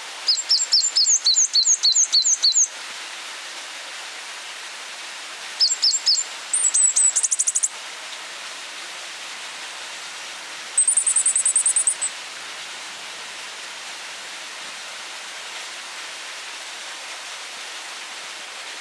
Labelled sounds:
Coal Tit (Periparus ater)